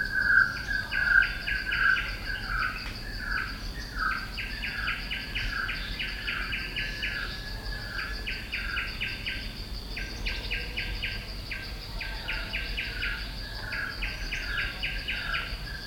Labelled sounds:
Green-legged Partridge (Tropicoperdix chloropus)
- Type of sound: call